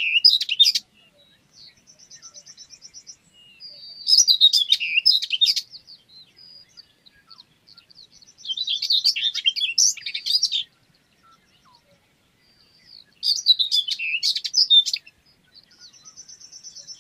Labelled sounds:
Common Whitethroat (Curruca communis)
- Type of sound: song